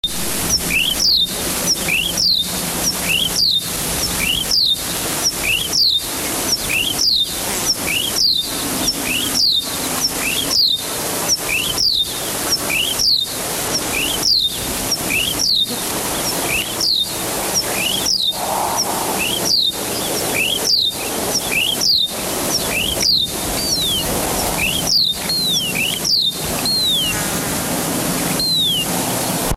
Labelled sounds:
Chirruping Wedgebill (Psophodes cristatus)
- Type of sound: song
- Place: Broken Hill, Unincorporated Far West, New South Wales, Australia
- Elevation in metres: 300
- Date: 1988-09-12 08:00